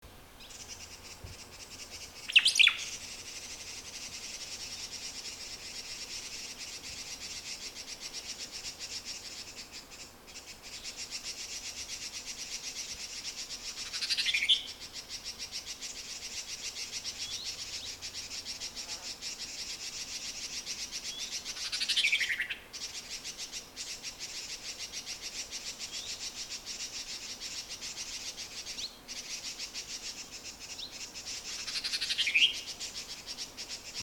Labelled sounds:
Omao (Myadestes obscurus)
- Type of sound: call
- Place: Hakalau NWR, E slope Mauna Kea, Hawai'i (Big Island), HA, United States
- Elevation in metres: 1900
- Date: 2010-06-16 13:00